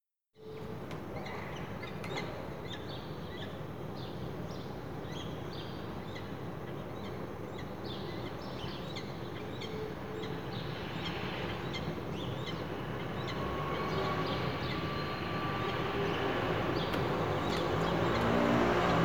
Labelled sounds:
Peregrine Falcon (Falco peregrinus)
- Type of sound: alarm call
- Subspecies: tundrius
- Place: Salto, Departamento de Salto, Uruguay
- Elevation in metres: 30
- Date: 2019-03-13 07:00